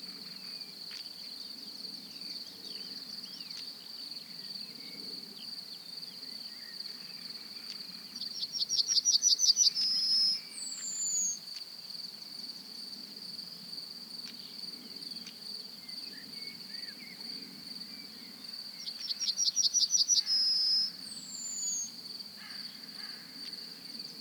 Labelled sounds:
Yellowhammer (Emberiza citrinella)
- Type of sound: song